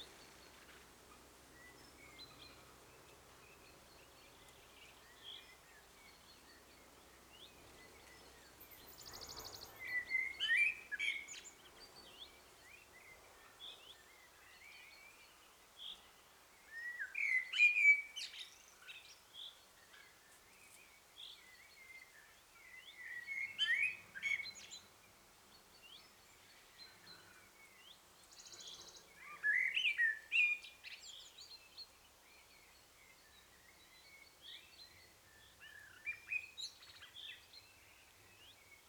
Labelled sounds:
Common Blackbird (Turdus merula)
- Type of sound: song